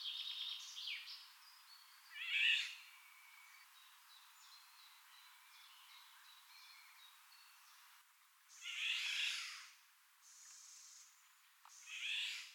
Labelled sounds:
Eurasian Golden Oriole (Oriolus oriolus)